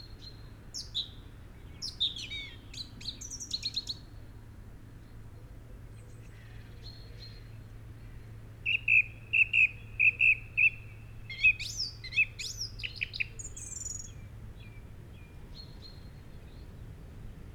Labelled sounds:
Song Thrush (Turdus philomelos)
- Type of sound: song